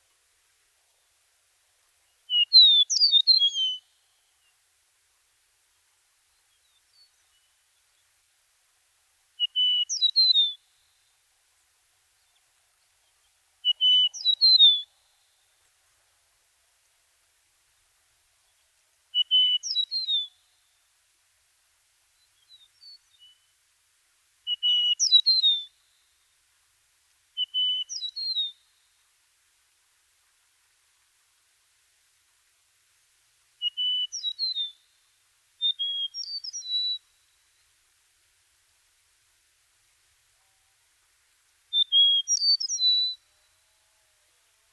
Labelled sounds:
Eastern Meadowlark (Sturnella magna)